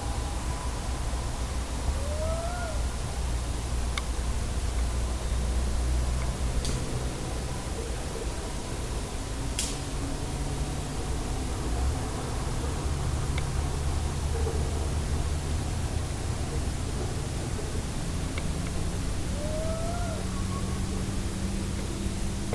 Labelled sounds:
Mottled Owl (Strix virgata)
- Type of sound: call